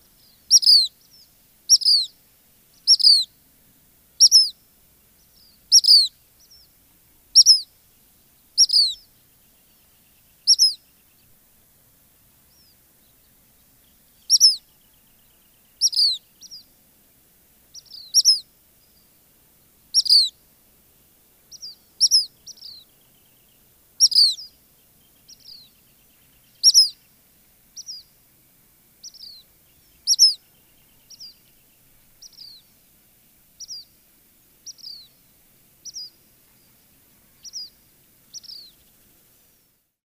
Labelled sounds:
Black Phoebe (Sayornis nigricans)
- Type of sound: song